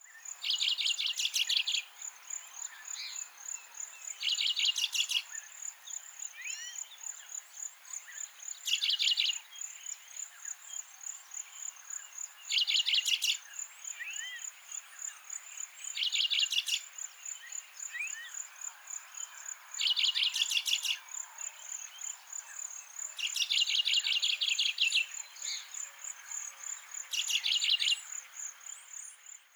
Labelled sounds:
Sahel Bush Sparrow (Gymnoris dentata)
- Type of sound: call
- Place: Sandicoly (est), Fatick, Senegal
- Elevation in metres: 10
- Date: 2017-11-26 08:00